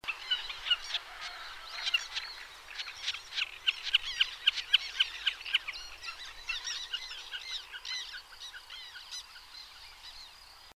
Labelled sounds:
Common Snipe (Gallinago gallinago)
- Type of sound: call, song
- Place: Gmina Somianka (near Popowo Kościelne), Wyszków County, Masovian Voivodeship, Poland
- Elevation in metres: 80
- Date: 2014-05-25 18:16